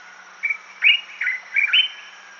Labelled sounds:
Common Bulbul (Pycnonotus barbatus)
- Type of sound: song
- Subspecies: gabonensis
- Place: Erunwon (near Ijebu Ode), Ijebu ode, Ogun State, Nigeria
- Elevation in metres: 70
- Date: 2018-01-31 07:00
- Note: most typical song phrase commonly circumscribed as "quick, quick, doctor, quick"